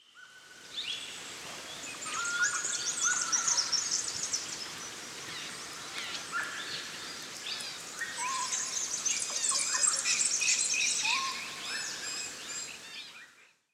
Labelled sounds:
Red-backed Fairywren (Malurus melanocephalus)
- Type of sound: song
- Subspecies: melanocephalus
- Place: Mango Lagoon, Oyala-Thumotang NP, Queensland, Australia
- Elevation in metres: 80
- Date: 2018-08-30 09:00